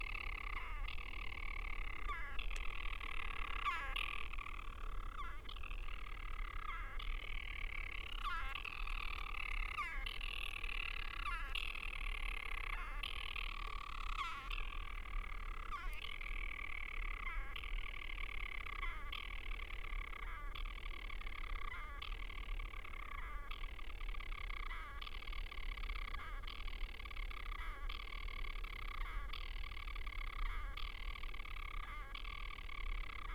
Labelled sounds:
European Storm Petrel (Hydrobates pelagicus)
- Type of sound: song
- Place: Marloes and St. Brides, Pembrokeshire, Wales, United Kingdom
- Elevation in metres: 30
- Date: 2016-05-16 23:15